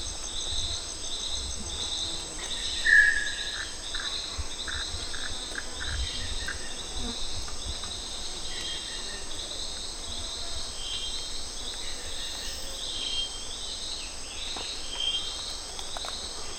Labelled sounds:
Brown Tinamou (Crypturellus obsoletus)
- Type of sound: call